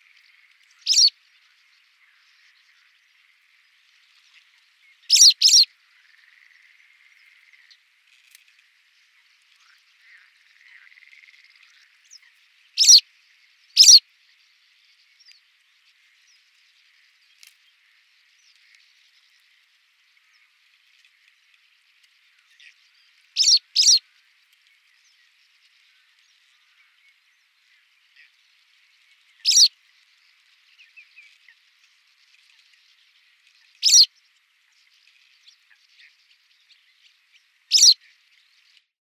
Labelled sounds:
White Wagtail (Motacilla alba)
- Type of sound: call